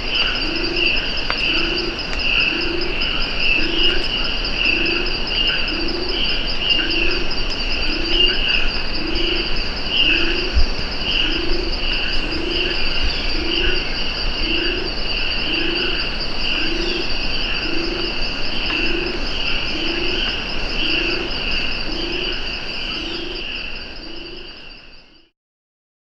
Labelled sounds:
Cream-breasted Fruit Dove (Ptilinopus merrilli)
- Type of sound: song